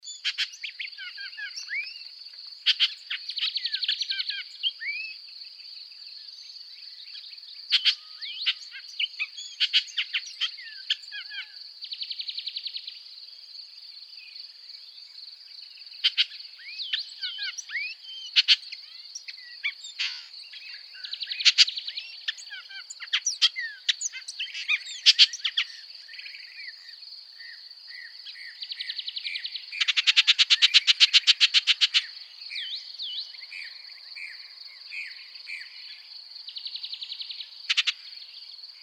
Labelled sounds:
Bullock's Oriole (Icterus bullockii)
- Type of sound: call, dawn song
- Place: Portal, Arizona, United States
- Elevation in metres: 1400
- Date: 2014-07-06 04:49
- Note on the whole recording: adult male singing from low in mesquites outside of riparian, but not far from breeding trees